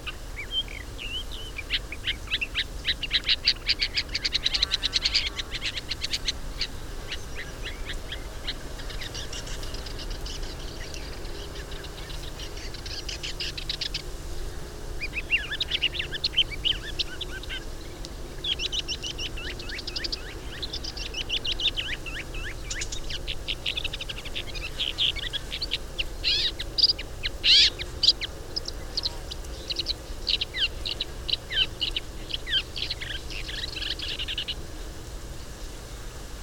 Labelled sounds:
Woodchat Shrike (Lanius senator)
- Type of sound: begging call, song
- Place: Emek HaMayanot, Yizrael, North District, Israel
- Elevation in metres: 260
- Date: 2019-04-07 09:00